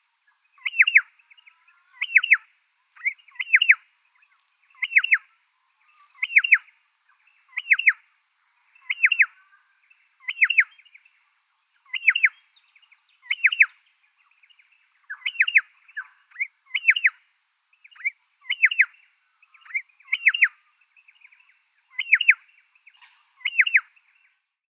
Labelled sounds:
Striated Pardalote (Pardalotus striatus)
- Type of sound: song